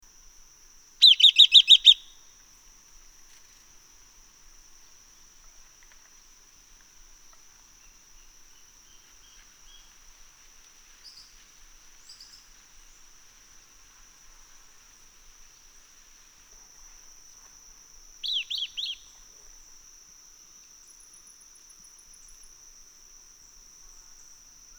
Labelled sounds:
Red-billed Tyrannulet (Zimmerius cinereicapilla)
- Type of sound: call
- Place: Wildsumaco, 5km NW Guagua Sumaco, Napo, Ecuador
- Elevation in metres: 1450
- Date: 2011-01-26 17:10